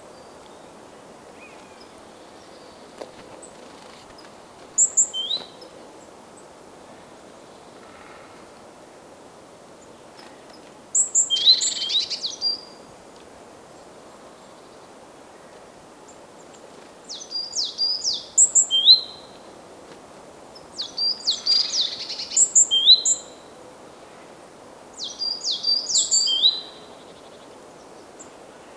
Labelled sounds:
Great Tit (Parus major)